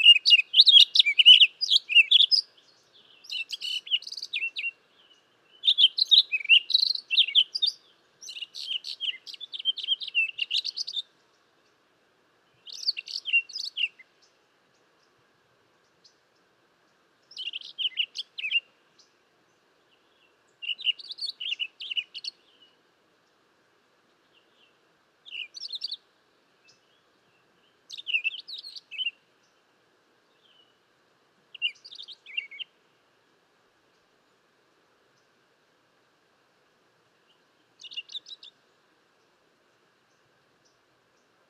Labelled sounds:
Townsend's Solitaire (Myadestes townsendi)